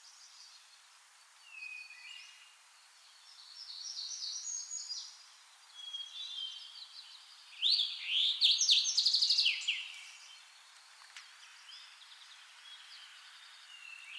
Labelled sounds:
Thick-billed Fox Sparrow (Passerella megarhyncha)
- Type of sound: song